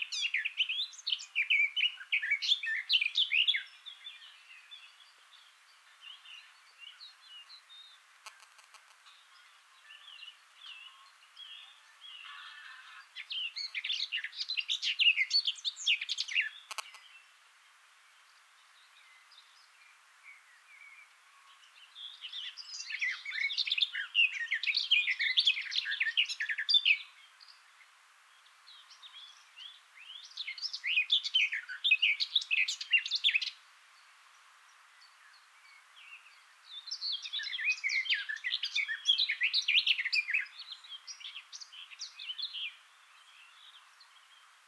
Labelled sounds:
Garden Warbler (Sylvia borin)
- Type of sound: song